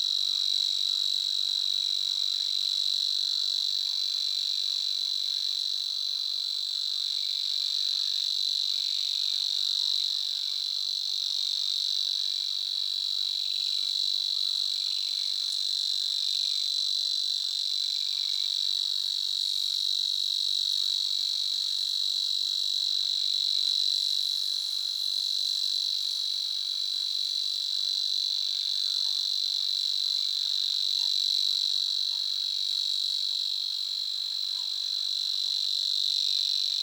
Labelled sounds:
Savi's Warbler (Locustella luscinioides)
- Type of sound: song